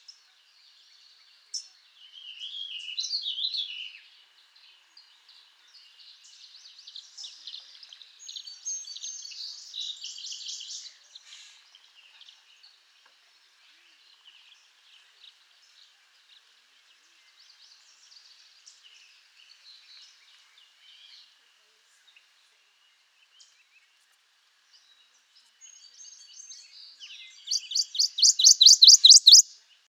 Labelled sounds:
Prothonotary Warbler (Protonotaria citrea)